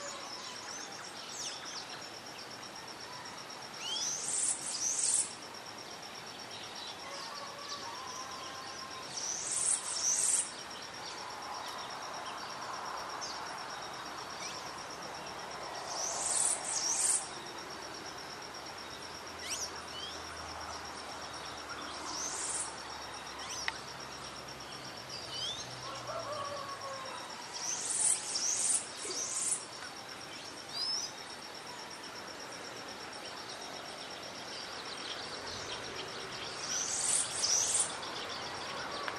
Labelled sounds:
Bananaquit (Coereba flaveola)
- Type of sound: song